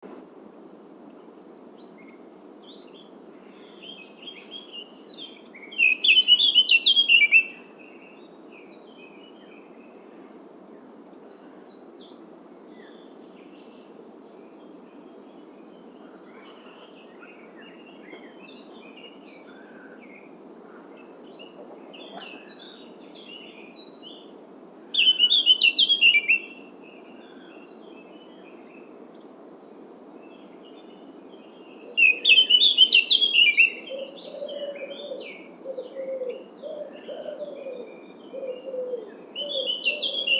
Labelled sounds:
Eurasian Blackcap (Sylvia atricapilla)
- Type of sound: song
- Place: Augsburg, Hugenotten Weg -7brusta.nihol, Germany
- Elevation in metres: 500
- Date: 2016-07-10 08:00